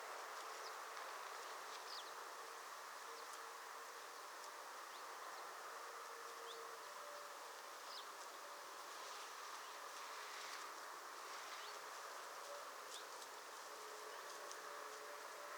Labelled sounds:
Tawny Pipit (Anthus campestris)
- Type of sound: flight call
- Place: Davron, Yvelines, Île-de-France, France
- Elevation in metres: 110
- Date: 2021-09-03 07:00